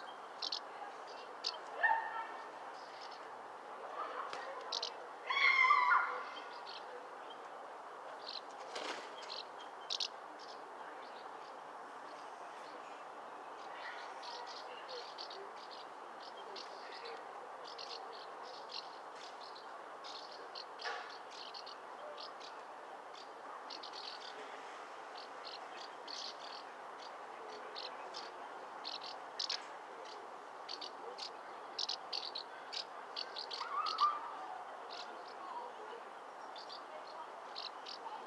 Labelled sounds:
Common House Martin (Delichon urbicum)
- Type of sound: flight call